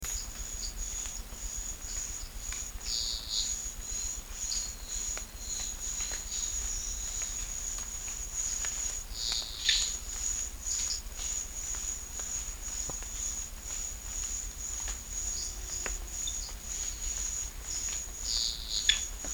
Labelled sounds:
White-crowned Manakin (Pseudopipra pipra)
- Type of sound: call
- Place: Bahia; Fazenda (Aruana), near Una, Brazil
- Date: 2004-02-03
- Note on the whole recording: Previously published on AVoCet as AV8035. Certainty: slightly less than 100%. ID determined by: not specifically indicated; recordist normally sees birds recorded and indicates if any question. GPS: estimate from Google Earth. could be song